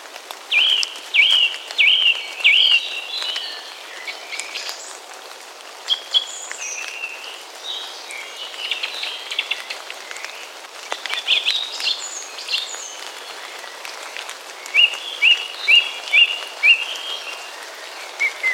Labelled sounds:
Song Thrush (Turdus philomelos)
- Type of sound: song